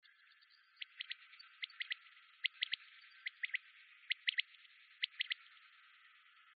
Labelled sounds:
Common Quail (Coturnix coturnix)
- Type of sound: song
- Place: Beja, Beja, Beja, Portugal
- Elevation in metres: 200
- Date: 2015-04-09 10:30
- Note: The file was just filtered for noise reduction